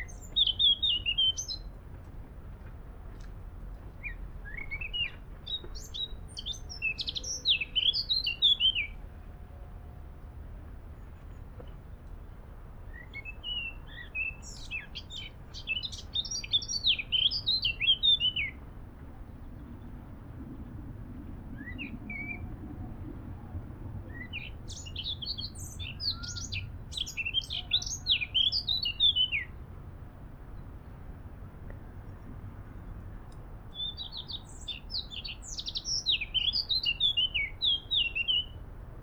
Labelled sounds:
Eurasian Blackcap (Sylvia atricapilla)
- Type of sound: song